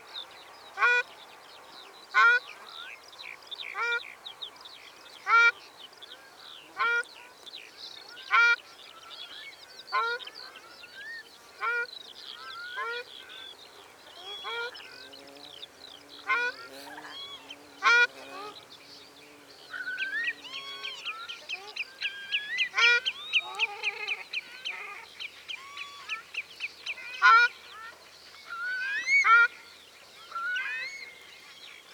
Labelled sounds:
Ruddy Shelduck (Tadorna ferruginea)
- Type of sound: flight call